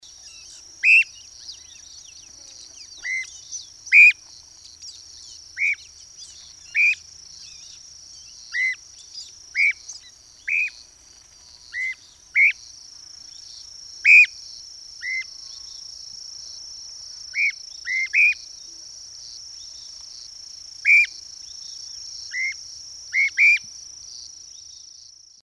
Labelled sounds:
Streamer-tailed Tyrant (Gubernetes yetapa)
- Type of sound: call
- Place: Brazil Itirapina, SP, Brazil
- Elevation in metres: 750
- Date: 2002-12-20 07:37